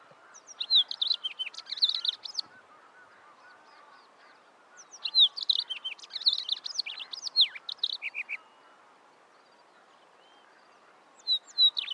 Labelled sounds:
White-throated Canary (Crithagra albogularis)
- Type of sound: dawn song
- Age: adult
- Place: Emthanjeni Local Municipality, Bo-Karoo, Northern Cape, South Africa
- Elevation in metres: 1300
- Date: 2020-10-15 06:00
- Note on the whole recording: Bird singing from the top of a low bush near a large dam in the early morning before sunrise in springtime